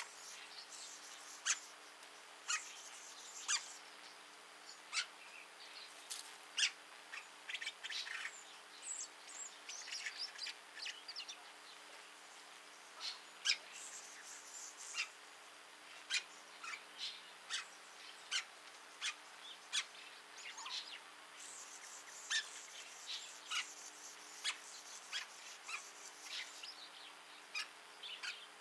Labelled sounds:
Canyon Towhee (Melozone fusca)